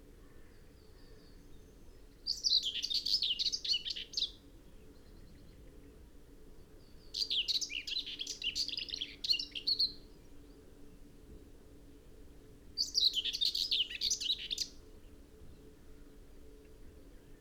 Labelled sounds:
Common Whitethroat (Curruca communis)
- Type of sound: song